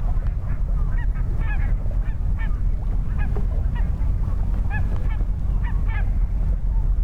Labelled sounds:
Barnacle Goose (Branta leucopsis)
- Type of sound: flight call
- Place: Nummer Een, Nummer Een (near Hoofdplaat), Sluis, Zeeland, Netherlands
- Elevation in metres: 0
- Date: 2023-01-28 09:30